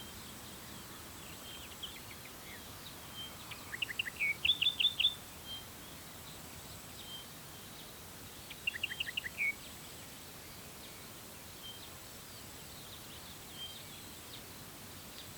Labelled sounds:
African Yellow Warbler (Iduna natalensis)
- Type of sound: song